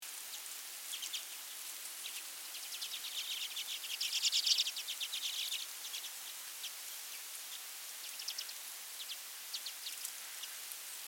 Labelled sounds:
Common Redpoll (Acanthis flammea)
- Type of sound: call
- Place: Dordt College Prairie, Sioux, Iowa, United States
- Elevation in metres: 440
- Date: 2012-12-26 11:40
- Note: Soft calls from a flock of approximately 30 birds feeding on seedheads of tall forbs in restored prairie habitat. Distance from microphone: 5-10m